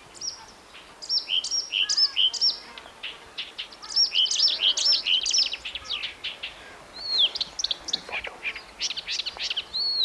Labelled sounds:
Blyth's Reed Warbler (Acrocephalus dumetorum)
- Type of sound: song